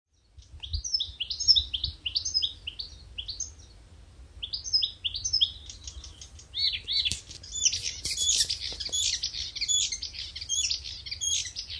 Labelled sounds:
Blyth's Reed Warbler (Acrocephalus dumetorum)
- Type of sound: song
- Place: Jennes Sø, Skagen, Frederikshavn Municipality, North Denmark Region, Denmark
- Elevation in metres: 0
- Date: 2021-06-05 13:00